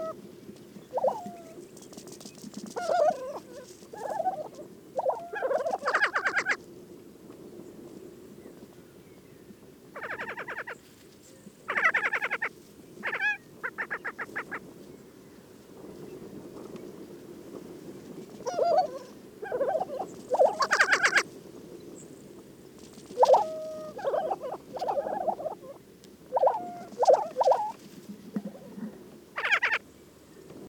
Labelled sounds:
Lesser Prairie Chicken (Tympanuchus pallidicinctus)
- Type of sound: lekking